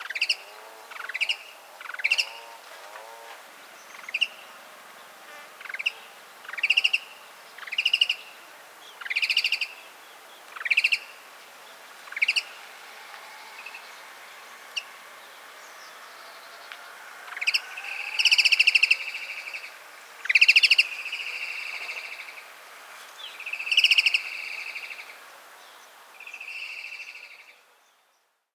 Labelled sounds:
White-throated Babbler (Argya gularis)
- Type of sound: call